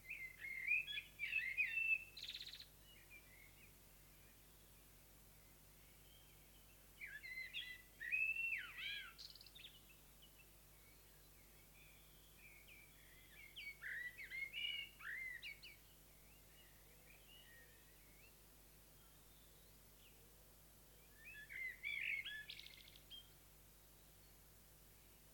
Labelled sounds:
Common Blackbird (Turdus merula)
- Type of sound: dawn song